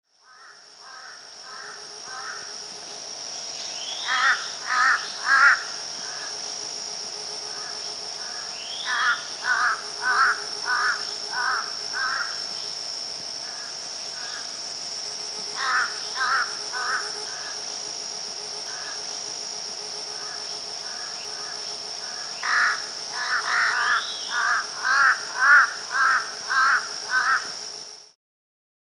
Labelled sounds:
Large-billed Crow (Corvus macrorhynchos)
- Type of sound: call
- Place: Eagle Centre, Mindanao, Philippines